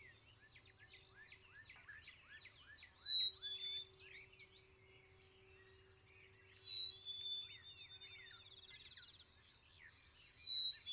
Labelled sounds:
Blackpoll Warbler (Setophaga striata)